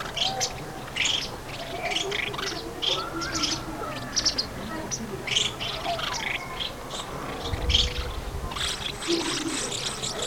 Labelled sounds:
Common House Martin (Delichon urbicum)